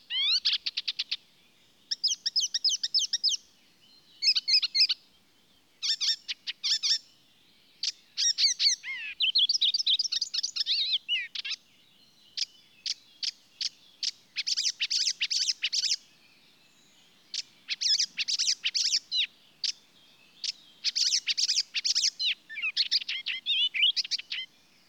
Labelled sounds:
Icterine Warbler (Hippolais icterina)
- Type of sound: song